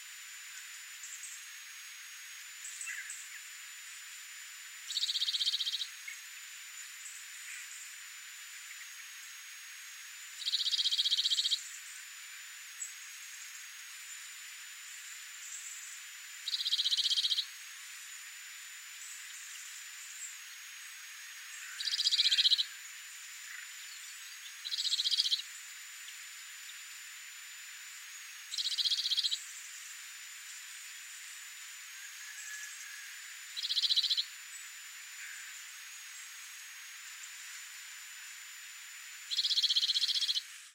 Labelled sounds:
Cirl Bunting (Emberiza cirlus)
- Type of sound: song